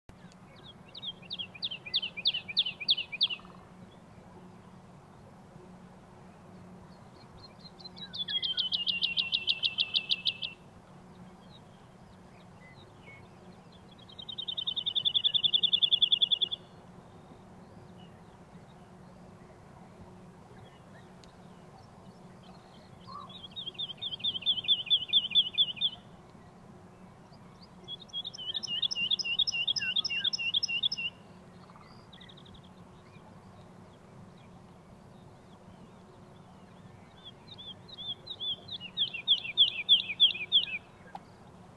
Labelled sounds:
Woodlark (Lullula arborea)
- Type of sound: song
- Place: Dahme-Spreewald (near Königs Wusterhausen), Brandenburg, Germany
- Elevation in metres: 50
- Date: 2019-05-04 05:36